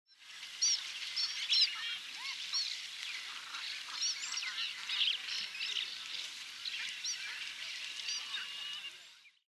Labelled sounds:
Brown-throated Martin (Riparia paludicola)
- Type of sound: call
- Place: Lake Awassa, Ethiopia
- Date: 2015-12-16 18:00
- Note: Two call types, higher-pitched alarm call and normal gravelly call